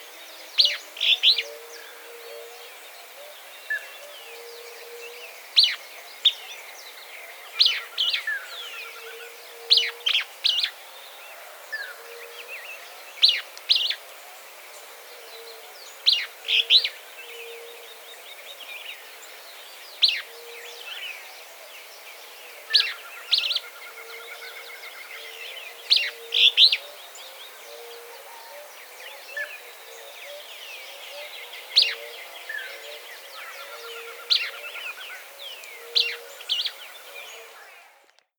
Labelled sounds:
Alder Flycatcher (Empidonax alnorum)
- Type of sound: call
- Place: Mana Dulce, Cundinamarca, Colombia
- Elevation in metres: 380
- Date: 2020-04-05 07:00